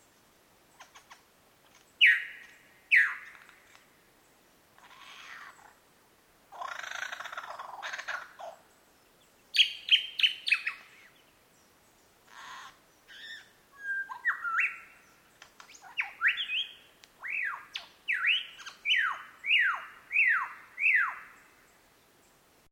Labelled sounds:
Superb Lyrebird (Menura novaehollandiae)
- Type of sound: song